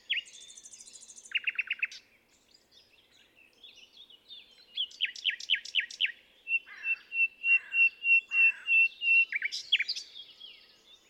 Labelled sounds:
Common Nightingale (Luscinia megarhynchos)
- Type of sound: song